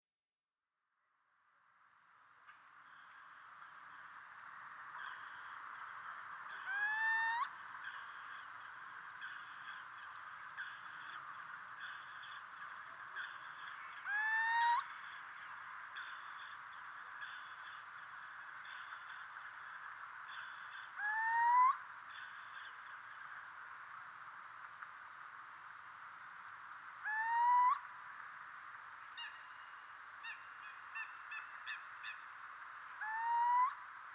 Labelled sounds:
Little Owl (Athene noctua)
- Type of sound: song
- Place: Kalkense meersen, Kalken, Oost-Vlaanderen, Belgium
- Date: 2009-02-15 21:00